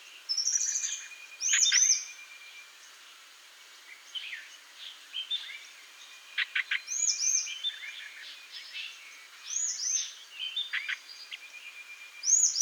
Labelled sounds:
Grey-chinned Minivet (Pericrocotus solaris)
- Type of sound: call